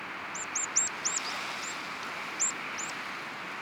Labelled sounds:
European Rock Pipit (Anthus petrosus)
- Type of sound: flight call
- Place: Île-de-Sein, Finistère, Bretagne, France
- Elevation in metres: 0
- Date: 2019-10-09 09:00